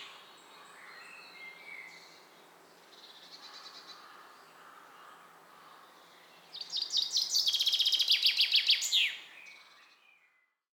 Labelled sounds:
Common Chaffinch (Fringilla coelebs)